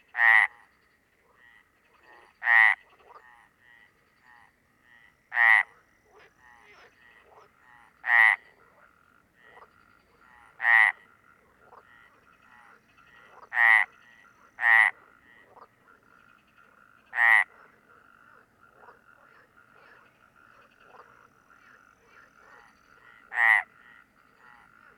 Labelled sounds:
Mediterranean Tree Frog (Hyla meridionalis)
- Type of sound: advertisement call